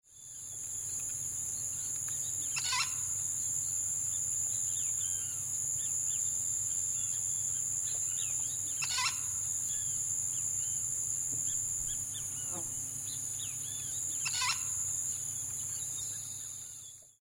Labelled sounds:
Northern Screamer (Chauna chavaria)
- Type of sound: call
- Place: Zulia, puerta concha, Venezuela
- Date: 2008-08-04
- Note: one call, repeted 3 times